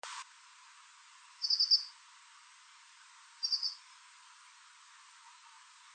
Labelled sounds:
Dunnock (Prunella modularis)
- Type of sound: call
- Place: Augsburg, Siebenbrunn-Süd north, Germany
- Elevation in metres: 500
- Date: 2017-10-13 06:30